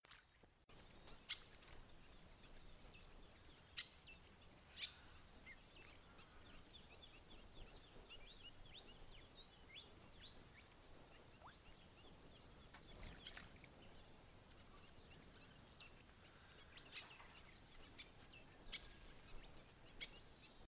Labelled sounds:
Little Tern (Sternula albifrons)
- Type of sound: Splash sound when diving for fish, flight call
- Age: adult
- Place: Khlong Tamru salt pans - Chon Buri, Thailand
- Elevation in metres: 0
- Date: 2020-04-23 10:30
- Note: Recorded with my ZOOM H5 Handy recorder. High Pass Filter with Audacity applied 3 birds fishing making flight sound and splash sounds. I made a lot of recordings until I got it and it was, well, better than nothing